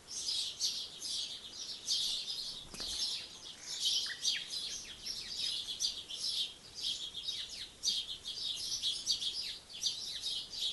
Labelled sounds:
House Sparrow (Passer domesticus)